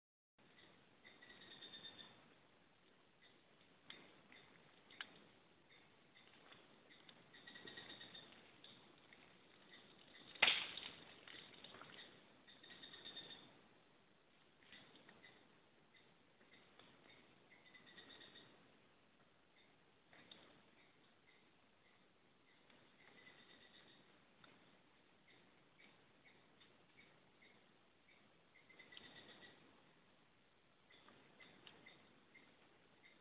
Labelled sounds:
White-eyed Tody-Tyrant (Hemitriccus zosterops)
- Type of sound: call
- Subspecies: zosterops
- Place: Mitu, Vaupes, Colombia
- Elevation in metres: 170
- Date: 2014-09-29 16:00